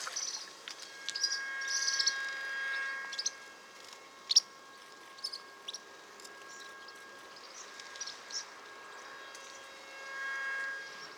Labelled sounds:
European Serin (Serinus serinus)
- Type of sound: flight call
- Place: Herblay, Val-d'Oise, Île-de-France, France
- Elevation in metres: 20
- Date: 2020-11-29 08:00